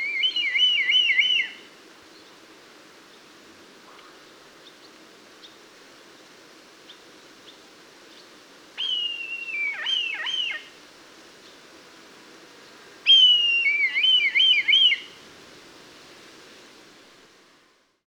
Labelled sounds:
Red Kite (Milvus milvus)
- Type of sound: begging call